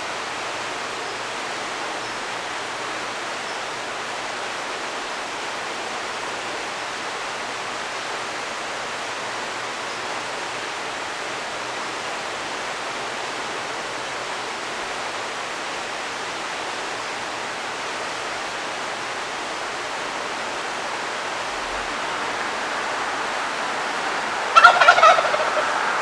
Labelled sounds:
Wild Turkey (Meleagris gallopavo)
- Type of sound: song